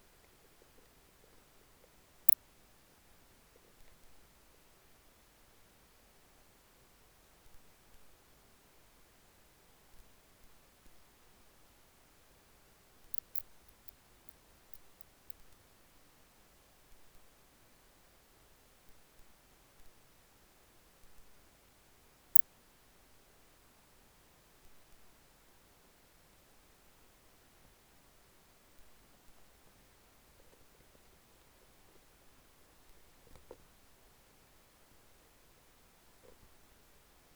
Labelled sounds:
Poecilimon martinae
- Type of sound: calling song